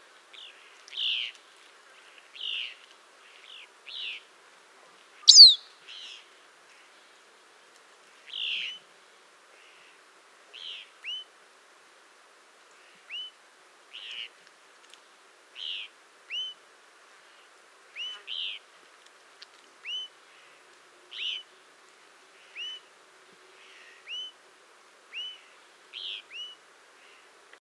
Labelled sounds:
Hooded Grosbeak (Hesperiphona abeillei)
- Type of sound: call